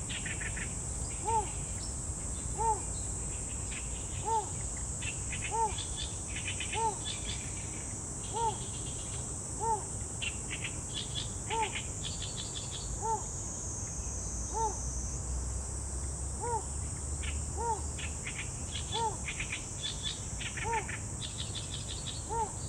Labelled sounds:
Yellow Bittern (Ixobrychus sinensis)
- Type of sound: song